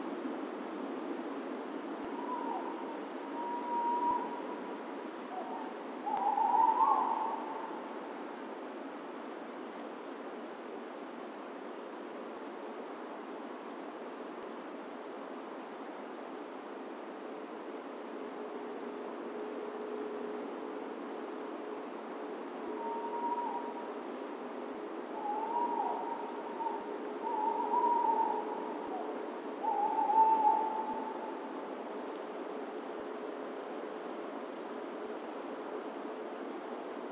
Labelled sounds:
Tawny Owl (Strix aluco)
- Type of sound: call